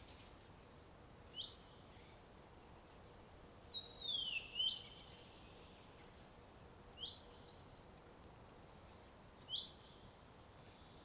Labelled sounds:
Redwing (Turdus iliacus)
- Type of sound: song